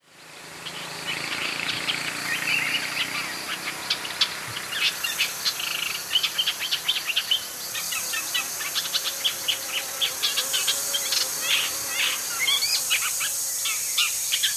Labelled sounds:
Thick-billed Warbler (Arundinax aedon)
- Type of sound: song
- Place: Khammouane Province, Laos
- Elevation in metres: 220
- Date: 2019-05-12 09:00